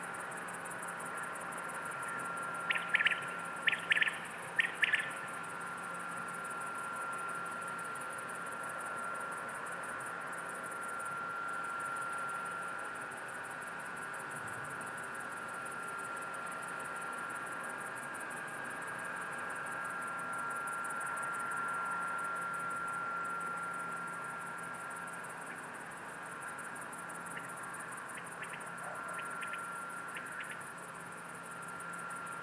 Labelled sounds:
Common Quail (Coturnix coturnix)
- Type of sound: flight call, nocturnal flight call
- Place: Mecklenburg-Vorpommern (near Greifswald), Mecklenburg-Vorpommern, Germany
- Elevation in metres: 0
- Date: 2019-07-11 23:45